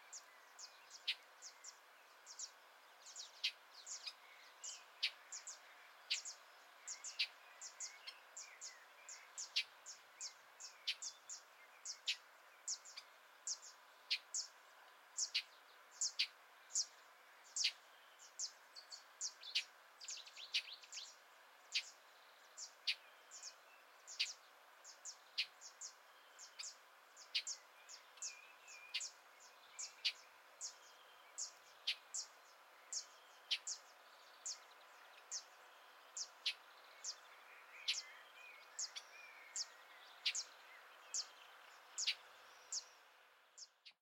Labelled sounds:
Black-headed Weaver (Ploceus melanocephalus)